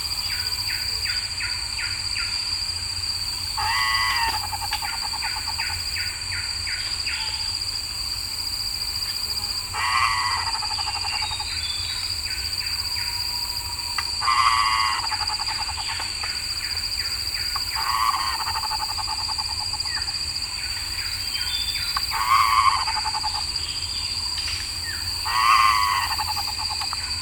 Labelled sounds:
Mountain Peacock-Pheasant (Polyplectron inopinatum)
- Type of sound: call